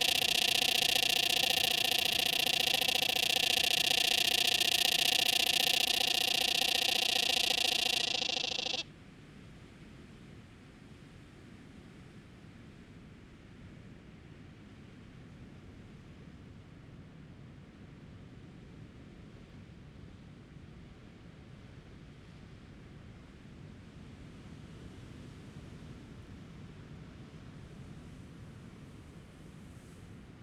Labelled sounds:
Grey Petrel (Procellaria cinerea)
- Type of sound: song